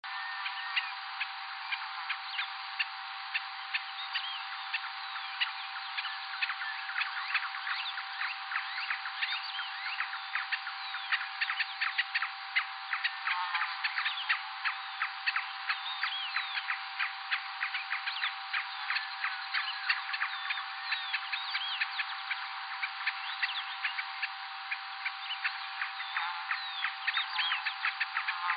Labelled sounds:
Red-shouldered Tanager (Tachyphonus phoenicius)
- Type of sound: call
- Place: Bagre, State of Pará, Brazil
- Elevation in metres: 20
- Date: 2015-06-30 07:00
- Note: In a campina